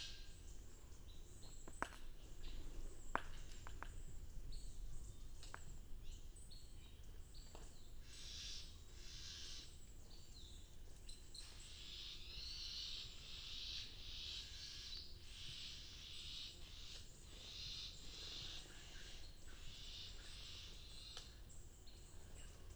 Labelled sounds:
Steller's Jay (Cyanocitta stelleri)
- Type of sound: call